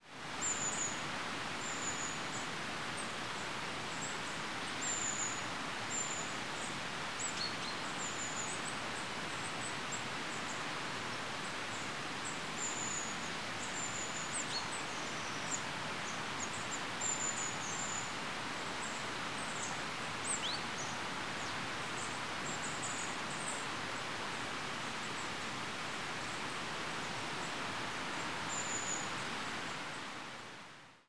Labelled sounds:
Long-tailed Tit (Aegithalos caudatus)
- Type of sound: call
- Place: Gemeinde Schlins (near Schlins), Feldkirch, Vorarlberg, Austria
- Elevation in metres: 550
- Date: 2021-12-15 10:00
- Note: ZOOM H4n pro (+windshield) hidden on the ground under the canopy of a field maple tree, garden at edge of forest recording not modified like yesterday a flock can be heard for about 10 minutes (foraging in the canopy), different calls, "sri-sri-sri" - calls almost exclusively in the end (=when moving on) this recording: 10th minute